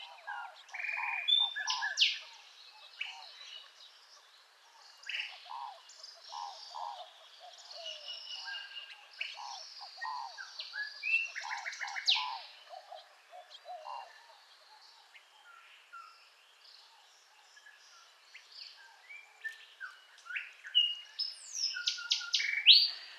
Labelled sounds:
Sinaloa Wren (Thryophilus sinaloa)
- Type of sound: song